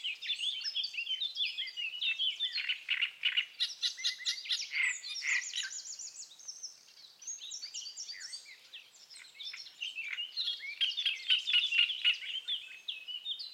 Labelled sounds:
Great Reed Warbler (Acrocephalus arundinaceus)
- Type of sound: song